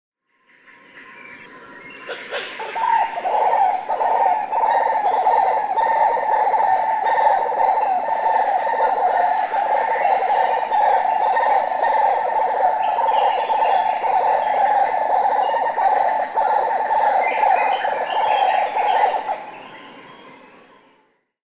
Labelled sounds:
Ross's Turaco (Tauraco rossae)
- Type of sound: song
- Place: Kalwelwa area, Mwinilunga, North-Western province, Zambia
- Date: 2019-09-20 08:30